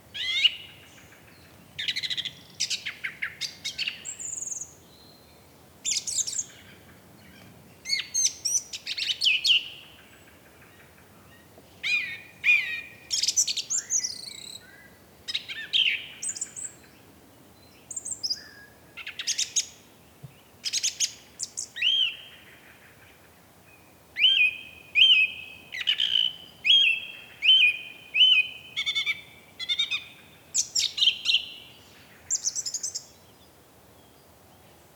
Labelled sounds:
Song Thrush (Turdus philomelos)
- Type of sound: song